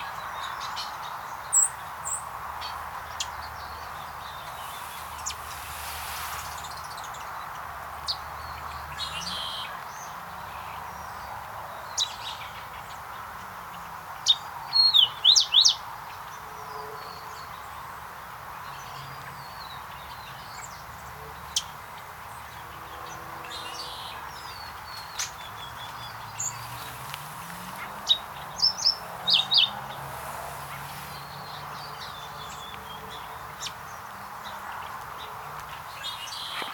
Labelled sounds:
Sooty Fox Sparrow (Passerella unalaschcensis)
- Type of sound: song